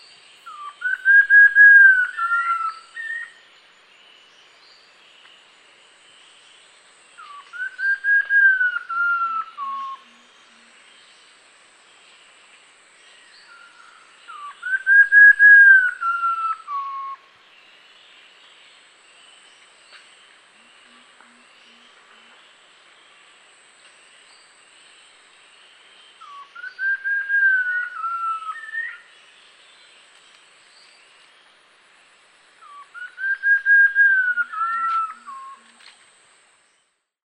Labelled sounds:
Black-throated Wren-Babbler (Turdinus atrigularis)
- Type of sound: song